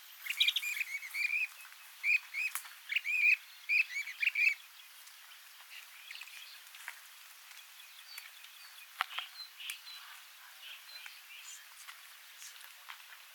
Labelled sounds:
Galapagos Flycatcher (Myiarchus magnirostris)